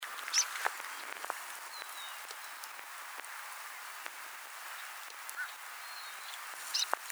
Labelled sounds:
Sprague's Pipit (Anthus spragueii)
- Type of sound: flight call
- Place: LSU campus, Baton Rouge, EBR parish, Louisiana, United States
- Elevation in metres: 10
- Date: 2013-04-02 11:30
- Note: Two flight calls from a flushed bird (one of the two on XC128311) from recently cut hayfield on university campus